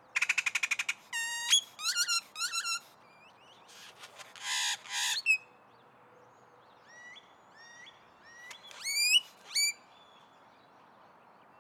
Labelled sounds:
Great-tailed Grackle (Quiscalus mexicanus)